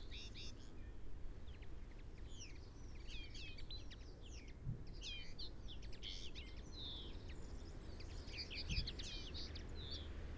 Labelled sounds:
Common Linnet (Linaria cannabina)
- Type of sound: song